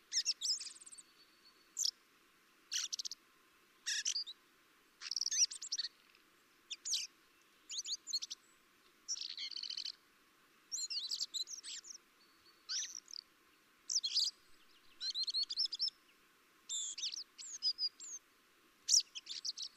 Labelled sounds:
Common Blackbird (Turdus merula)
- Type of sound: song